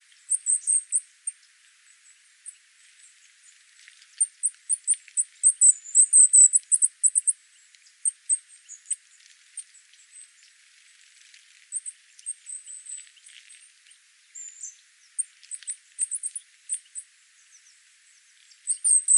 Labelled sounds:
Goldcrest (Regulus regulus)
- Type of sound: call
- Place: Augsburg, Lech km 47, 0--km 50, 4, Germany
- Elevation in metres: 500
- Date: 2013-11-30 08:30
- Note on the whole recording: It was in a flock of 40 birds of different Tits with Goldcrest moving for feeding above a path - in mixed forest, at the riverside of Lech, Augsburg. It were Blue Tits in background (see call 0:26) and also Long-tailed Tits around, call 0:32 See also this flock >> XC156304, XC156419, XC156302, XC156301, XC156303